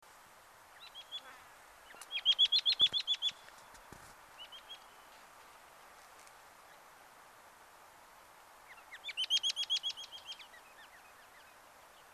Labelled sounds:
Chestnut-crowned Babbler (Pomatostomus ruficeps)
- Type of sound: song?
- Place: Brookfield Conservation Park, SA, Australia
- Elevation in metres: 80
- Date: 2009-10-30